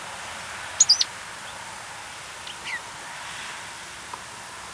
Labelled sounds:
Marsh Warbler (Acrocephalus palustris)
- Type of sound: call, song, subsong
- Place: Kandiküla, Tartu City, Tartu maakond, Estonia
- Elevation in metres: 60
- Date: 2020-07-05 05:00